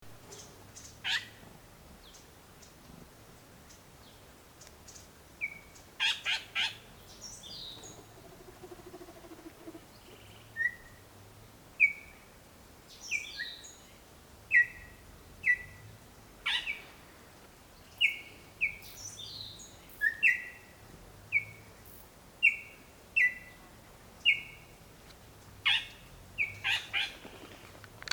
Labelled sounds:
Spot-breasted Oriole (Icterus pectoralis)
- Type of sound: call, song
- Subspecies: pectoralis
- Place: El Tizatillo, near Tegucigalpa, Honduras
- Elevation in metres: 1300
- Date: 2016-06-19 08:30